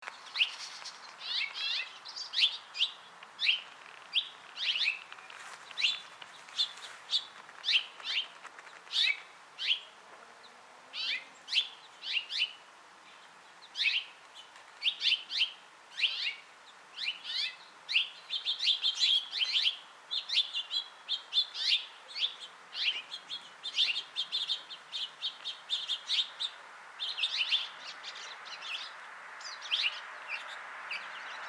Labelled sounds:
House Finch (Haemorhous mexicanus)
- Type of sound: call
- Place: Fort Collins, Larimer County, Colorado, United States
- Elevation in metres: 1600
- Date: 2016-01-26 11:00
- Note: Two call types from a small group of finches. Recording edited